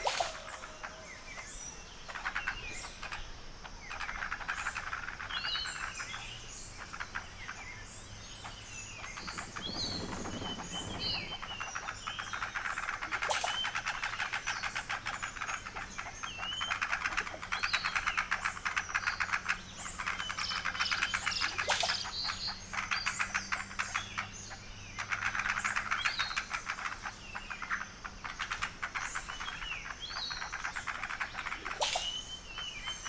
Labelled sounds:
Chestnut-headed Oropendola (Psarocolius wagleri)